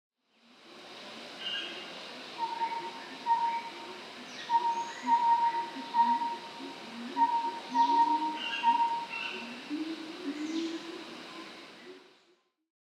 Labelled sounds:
Collared Owlet (Taenioptynx brodiei)
- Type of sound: song
- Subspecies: brodiei
- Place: Fraser's Hill, Pahang, Malaysia
- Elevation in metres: 1200
- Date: 2019-09-12 10:30